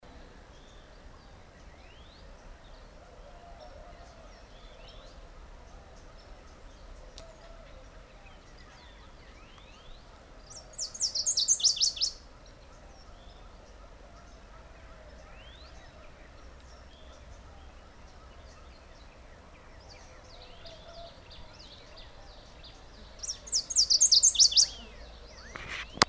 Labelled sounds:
Chestnut-capped Warbler (Basileuterus delattrii)
- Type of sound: song
- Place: El Tizatillo, near Tegucigalpa, Honduras
- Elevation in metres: 1300
- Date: 2016-04-13 07:00